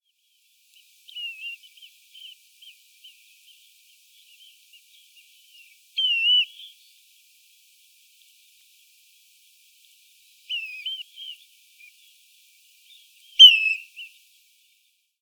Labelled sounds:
Grey Plover (Pluvialis squatarola)
- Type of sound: flight call
- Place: Helmsand, Elpersbüttel, Dithmarschen, Germany
- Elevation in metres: 0
- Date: 2013-10-05 15:38
- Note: In the wadden sea